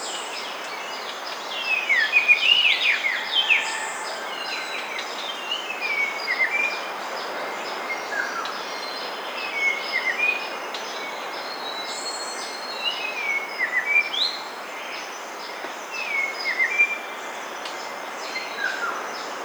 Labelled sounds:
White-vented Shama (Copsychus niger)
- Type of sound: song